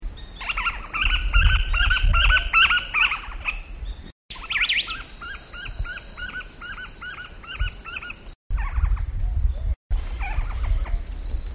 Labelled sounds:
Crested Quetzal (Pharomachrus antisianus)
- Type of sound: call
- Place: Apa Apa, near Chulumani, La Paz, Bolivia
- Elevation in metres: 2000
- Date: 2000-11-15
- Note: Certainty: 95%. After playback. Not seen. May have been Golden-headed Quetzal P. auriceps , but the present species is the only one seen and heard singing in the area. At 2400 m, on the highest part of the ridge